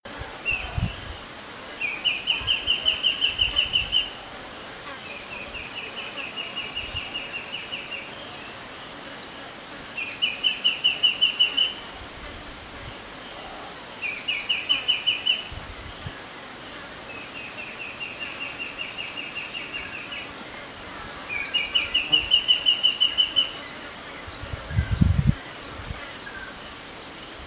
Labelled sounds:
Little Sparrowhawk (Accipiter minullus)
- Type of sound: call
- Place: Choma, Southern, Zambia
- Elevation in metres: 1400
- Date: 2015-12-22 15:30